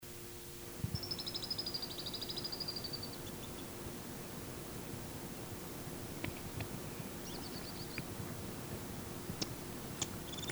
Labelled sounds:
Stripe-crowned Spinetail (Cranioleuca pyrrhophia)
- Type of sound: call
- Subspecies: striaticeps
- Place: Cochabamba: 10 km SW Aiquile, Bolivia
- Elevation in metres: 2350
- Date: 1987-04-19
- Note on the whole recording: Ref. tape 4B 190-191, -198, 225-,,-254